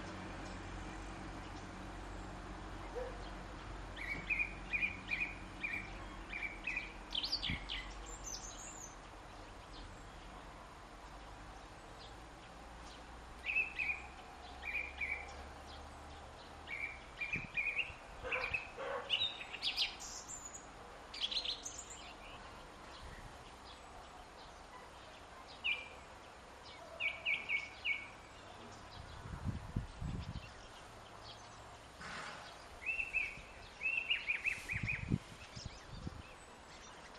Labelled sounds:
Song Thrush (Turdus philomelos)
- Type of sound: song